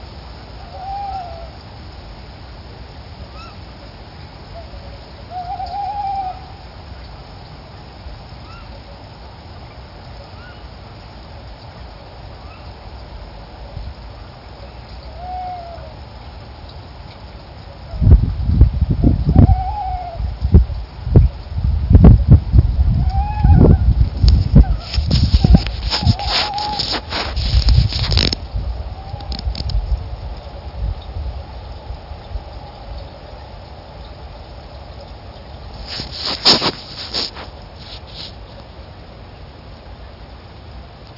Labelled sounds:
Tawny Owl (Strix aluco)